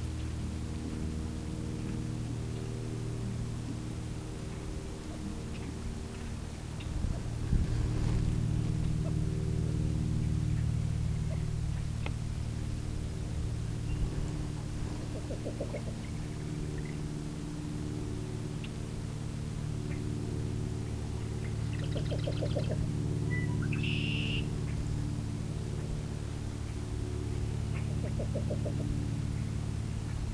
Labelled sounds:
Least Bittern (Ixobrychus exilis)
- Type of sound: song